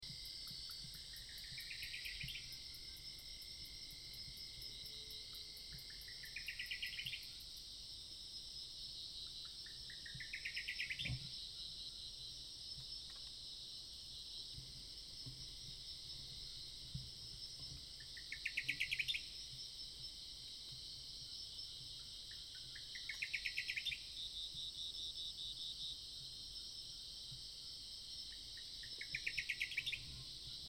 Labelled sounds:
Buff-collared Nightjar (Antrostomus ridgwayi)
- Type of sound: song
- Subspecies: ridgwayi
- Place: Rancho Tierra Colorada, Mexico
- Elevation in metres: 800
- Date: 2021-11-10 18:00